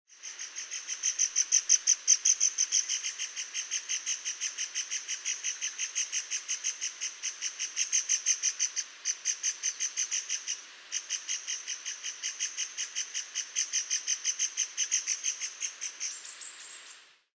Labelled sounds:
Beautiful Sibia (Heterophasia pulchella)
- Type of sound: call
- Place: Eagle Nest, Lama camp area, Arrunachal Pradesh, India
- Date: 2018-03-30 15:00